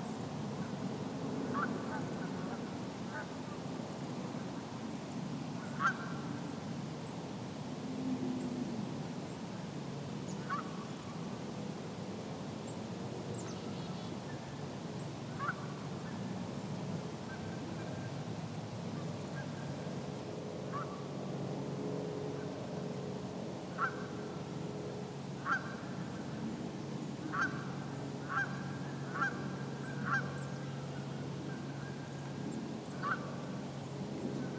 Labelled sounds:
Canada Goose (Branta canadensis)
- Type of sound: flight call